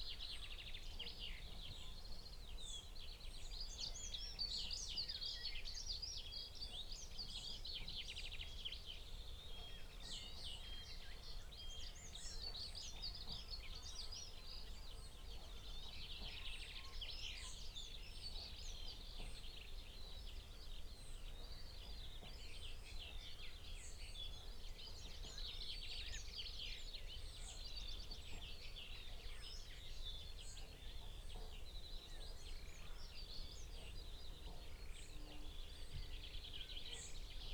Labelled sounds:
Willow Warbler (Phylloscopus trochilus)